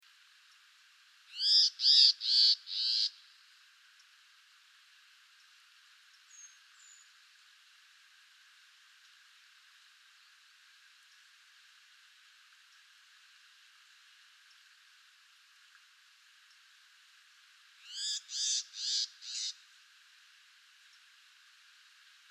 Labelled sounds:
Hutton's Vireo (Vireo huttoni)
- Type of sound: alarm call, song
- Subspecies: stephensi
- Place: Rucker Canyon, Chiricahua Mountains, United States
- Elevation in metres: 1800
- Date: 2020-05-05 07:45